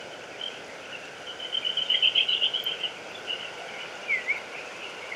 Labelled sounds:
Tuamotu Sandpiper (Prosobonia parvirostris)
- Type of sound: flight call, song
- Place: Anaa, Îles Tuamotu, Îles Tuamotu-Gambier, France
- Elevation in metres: 0
- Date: 2021-01-20 16:11